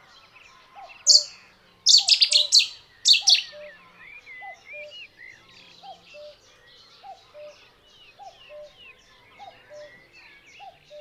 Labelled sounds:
Cetti's Warbler (Cettia cetti)
- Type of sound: song